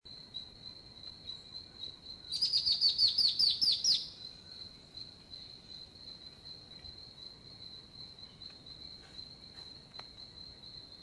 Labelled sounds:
Black-throated Antbird (Myrmophylax atrothorax)
- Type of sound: call, song
- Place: Santa Cruz: 'Hotel Flora y Fauna', Buena Vista, Bolivia
- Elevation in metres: 380
- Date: 1998-10-08 11:00
- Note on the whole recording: Calls of one individual near a small river